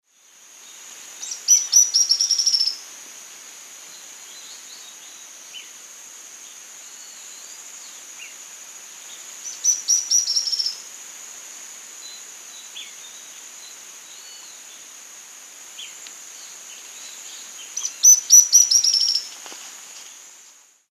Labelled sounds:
Stripe-crowned Spinetail (Cranioleuca pyrrhophia)
- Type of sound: song
- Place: Reserva Otamendi, Campana, Buenos Aires, Argentina